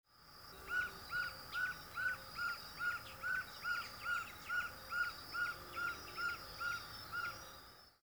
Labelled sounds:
Green-barred Woodpecker (Colaptes melanochloros)
- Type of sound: song
- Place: Guaratiba, Rio de Janeiro, RJ, Brazil
- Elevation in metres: 10
- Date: 2020-11-07 06:36